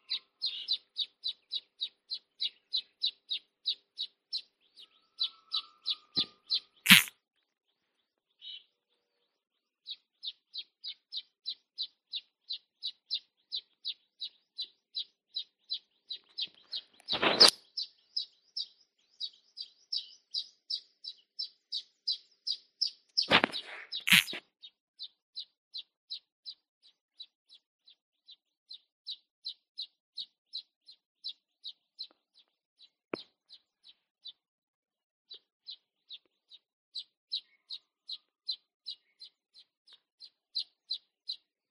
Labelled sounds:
Baya Weaver (Ploceus philippinus)